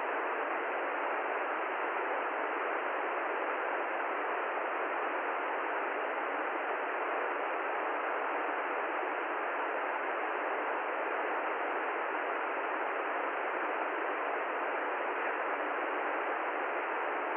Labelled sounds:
African Wood Owl (Strix woodfordii)
- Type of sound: call